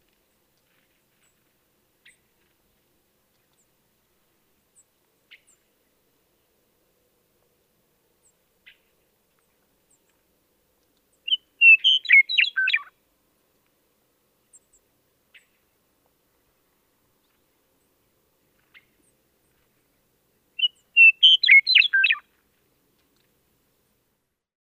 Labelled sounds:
Western Meadowlark (Sturnella neglecta)
- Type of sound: song